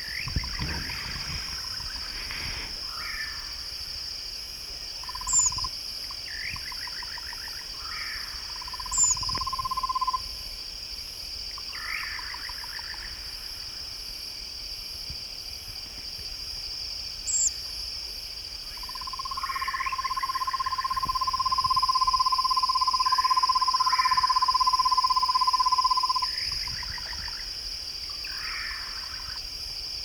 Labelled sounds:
Buff-fronted Owl (Aegolius harrisii)
- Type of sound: alarm call